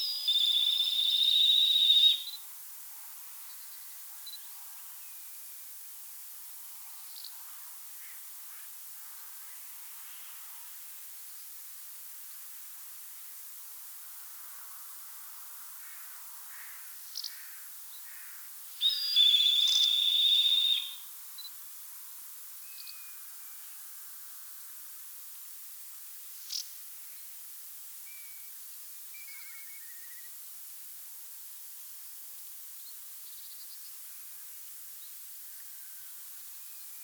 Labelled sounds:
Black Kite (Milvus migrans)